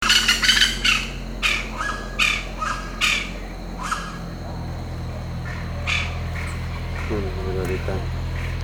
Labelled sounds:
Plain Chachalaca (Ortalis vetula)
- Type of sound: call
- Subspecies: vetula
- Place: EcoFinca Luna del Puente, Santa Cruz de Yojoa, Cortés, Honduras
- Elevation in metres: 650
- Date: 2016-05-14 08:30